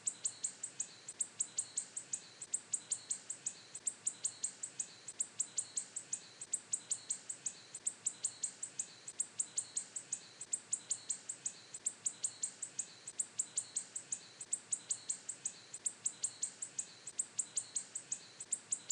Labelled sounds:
Wood Warbler (Phylloscopus sibilatrix)
- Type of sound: song